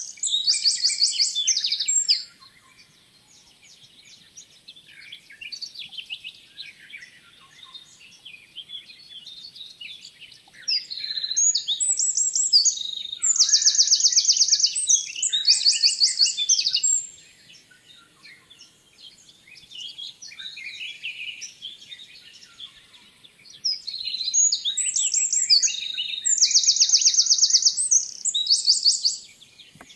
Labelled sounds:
Eurasian Wren (Troglodytes troglodytes)
- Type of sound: song